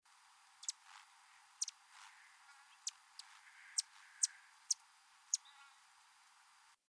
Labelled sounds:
Calliope Hummingbird (Selasphorus calliope)
- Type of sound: call
- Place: Silver Creek, Cave Creek Canyon, Cochise County, Arizona, United States
- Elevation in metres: 1500
- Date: 2010-09-16 08:03
- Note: migrant female-plumaged bird; 1st recording of this individual on this date